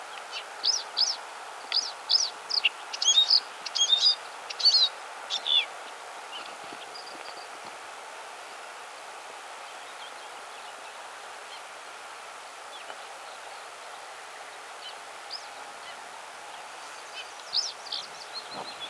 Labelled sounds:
Bluethroat (Luscinia svecica)
- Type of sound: song
- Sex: male
- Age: adult
- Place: Bor, Borskiy Rayon, Nizhegorodskaya oblast', Russian Federation
- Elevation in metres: 60
- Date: 2020-05-05 11:01